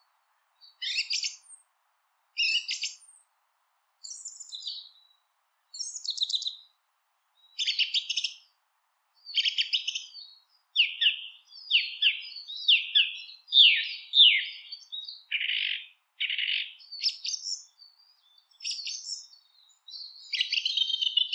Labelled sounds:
Song Thrush (Turdus philomelos)
- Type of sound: song